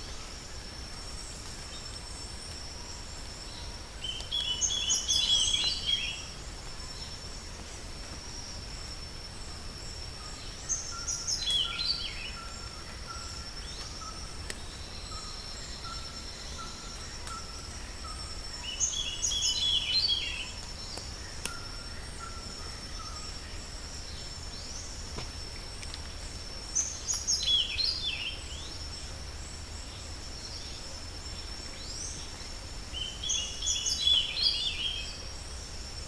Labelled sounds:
Buff-throated Saltator (Saltator maximus)
- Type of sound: song